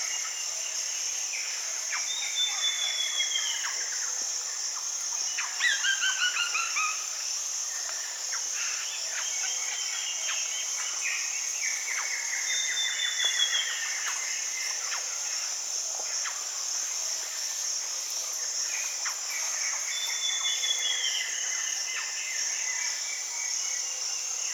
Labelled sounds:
Rufous Twistwing (Cnipodectes superrufus)
- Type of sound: song